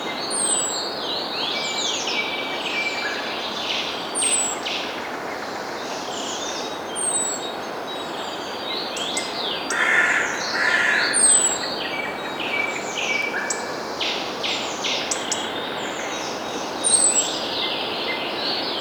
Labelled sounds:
European Robin (Erithacus rubecula)
- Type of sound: alarm call